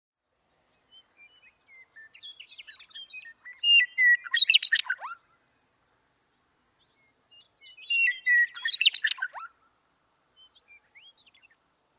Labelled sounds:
Western Meadowlark (Sturnella neglecta)
- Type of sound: song
- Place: Ramona Grasslands, Rangeland Rd, San Diego County, California, United States
- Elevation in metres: 420
- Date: 2022-01-22 09:15